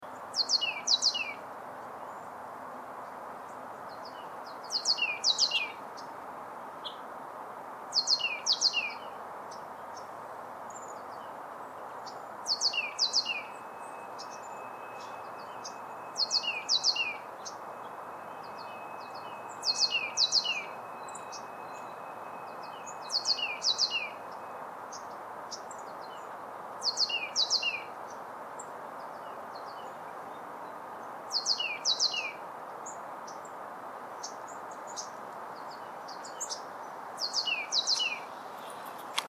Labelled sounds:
Oak Titmouse (Baeolophus inornatus)
- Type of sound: song
- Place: Sacramento, Sacramento County, California, United States
- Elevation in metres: 10
- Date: 2022-01-18 08:02
- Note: high pass filter applied 800Hz, 12db